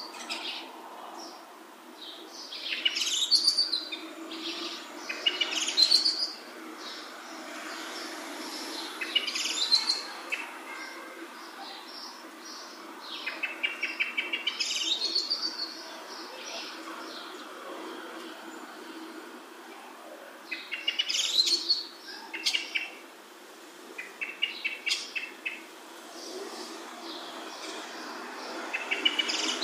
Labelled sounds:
Common Blackbird (Turdus merula)
- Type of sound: call